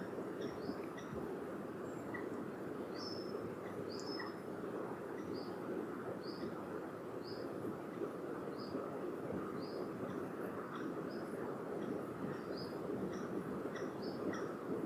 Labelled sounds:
Grey-headed Woodpecker (Picus canus)